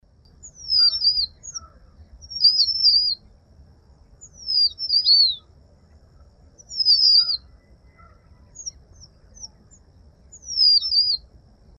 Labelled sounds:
Red Avadavat (Amandava amandava)
- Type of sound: song
- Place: Sangli, Maharashtra, India
- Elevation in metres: 550
- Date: 2008-11-16 07:30
- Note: This is breeding song of the male Red Avadavat. In the Monsoon or favourable climatic conditions male select bush top or reed top to deliver this call. Male use to give call with intervals from same perch. This is very beautiful but common bird around wet land and reed beds